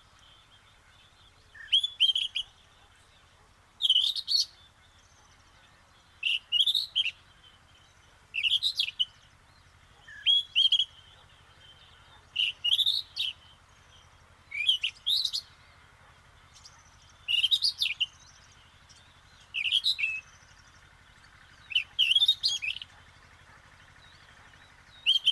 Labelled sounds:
Rufous-tailed Scrub Robin (Cercotrichas galactotes)
- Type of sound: song